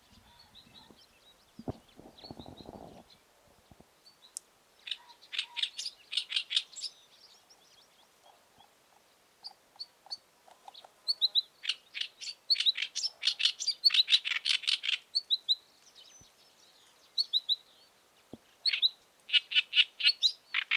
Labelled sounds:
Oriental Reed Warbler (Acrocephalus orientalis)
- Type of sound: song